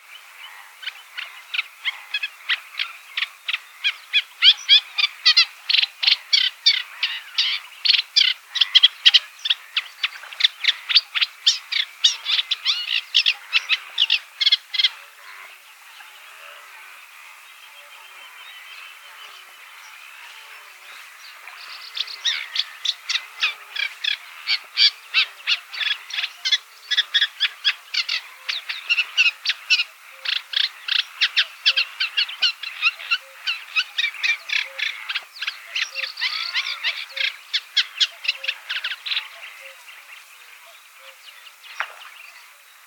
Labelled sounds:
Eurasian Reed Warbler (Acrocephalus scirpaceus)
- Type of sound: song
- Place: Vauvert, Gard, Occitanie, France
- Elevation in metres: 0
- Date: 2017-04-29 21:00